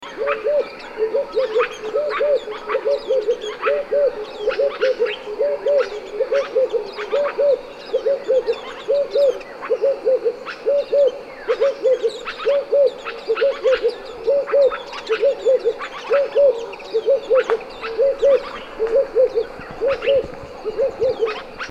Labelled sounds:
Red-eyed Dove (Streptopelia semitorquata)
- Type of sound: song
- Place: Dzalamyama - s of lodge nr dambo, Central Region, Malawi
- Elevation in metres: 1200
- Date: 2015-11-27 06:29